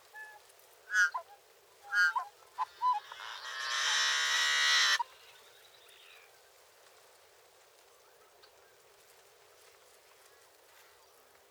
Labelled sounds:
Yellow-headed Blackbird (Xanthocephalus xanthocephalus)
- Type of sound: song